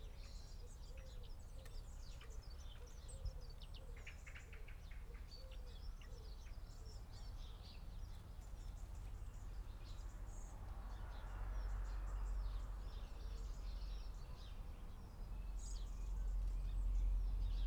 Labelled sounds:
Dunnock (Prunella modularis)